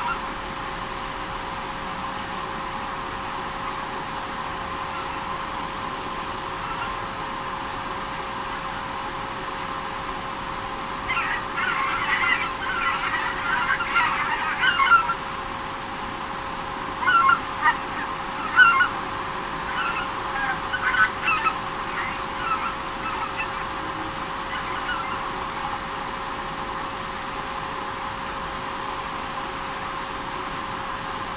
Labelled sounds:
Greater White-fronted Goose (Anser albifrons)
- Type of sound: nocturnal flight call